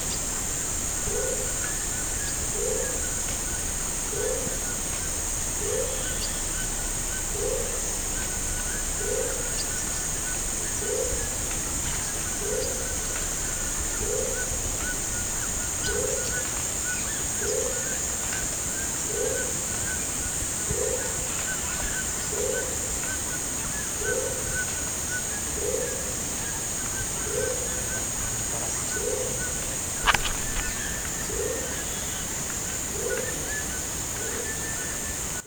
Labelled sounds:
White-throated Toucan (Ramphastos tucanus)
- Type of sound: song